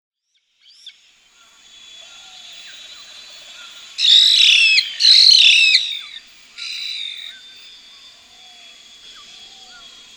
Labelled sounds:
White-bellied Parrot (Pionites leucogaster)
- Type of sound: call
- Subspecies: xanthurus
- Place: Cristalino Jungle Lodge, MT, Brazil
- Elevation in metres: 200
- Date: 2011-08-10 9:30
- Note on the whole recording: Natural vocalization. Small group atop a massive tree, recorded at eye-level from top of canopy tower